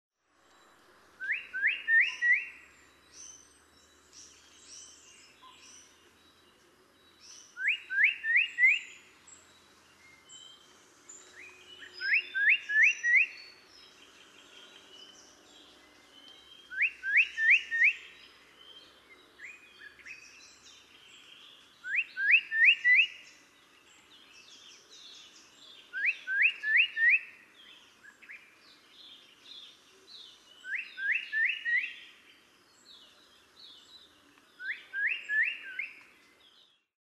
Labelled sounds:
Olive Bushshrike (Chlorophoneus olivaceus)